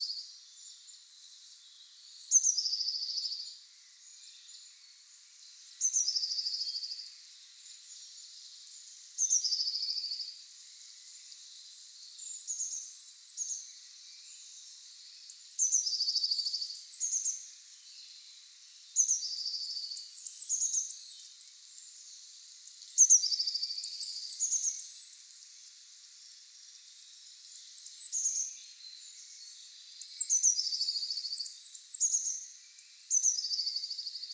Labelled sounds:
Eurasian Blue Tit (Cyanistes caeruleus)
- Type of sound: call
- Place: Fontaine-le-Comte, Vienne, Nouvelle-Aquitaine, France
- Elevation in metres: 140
- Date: 2020-02-15 18:15